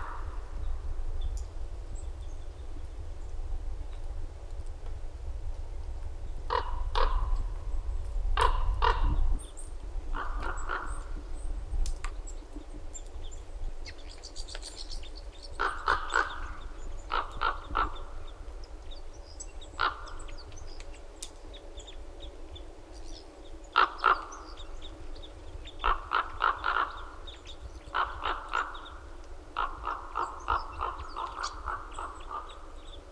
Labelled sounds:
Northern Raven (Corvus corax)
- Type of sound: flight call